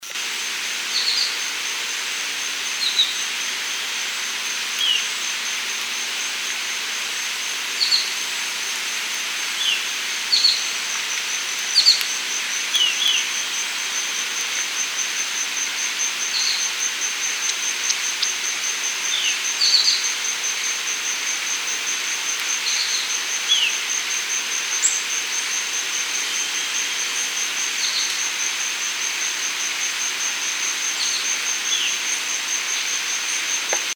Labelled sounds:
Red-billed Pied Tanager (Lamprospiza melanoleuca)
- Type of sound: call
- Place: Serra dos Carajás. Águas Claras, Brazil
- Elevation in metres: 550
- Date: 2002-01-30 14:53
- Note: terra firme forest on steep hillside - calls after playback by birds 70-80m above mic